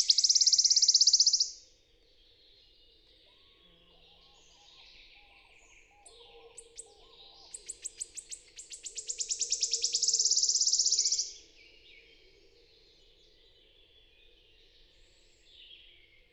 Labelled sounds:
Wood Warbler (Phylloscopus sibilatrix)
- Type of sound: song